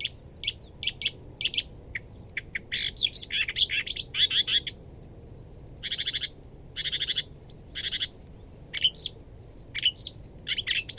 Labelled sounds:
Marsh Warbler (Acrocephalus palustris)
- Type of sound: song